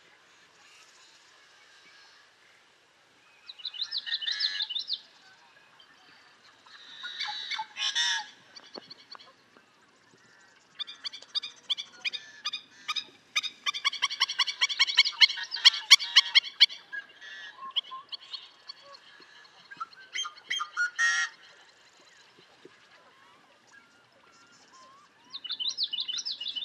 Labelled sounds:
Common Yellowthroat (Geothlypis trichas)
- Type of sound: song